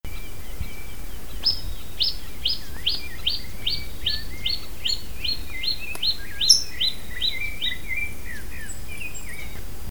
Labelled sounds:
Olivaceous Woodcreeper (Sittasomus griseicapillus)
- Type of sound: song
- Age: adult
- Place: Serra da Bocaina, São José do Barreiro, São Paulo, Brazil
- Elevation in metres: 1300
- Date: 2021-09-24 17:41